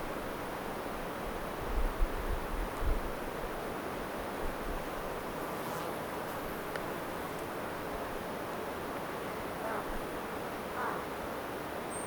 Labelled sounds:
Large-billed Crow (Corvus macrorhynchos)
- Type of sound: call